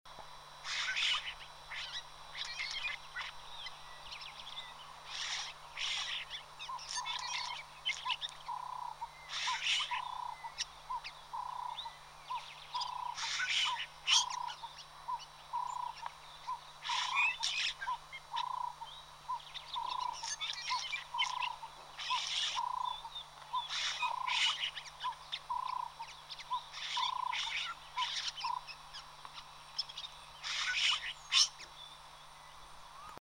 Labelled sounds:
Cape Sugarbird (Promerops cafer)
- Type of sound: song
- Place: Cape Town Botanic Gardens, South Africa
- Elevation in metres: 100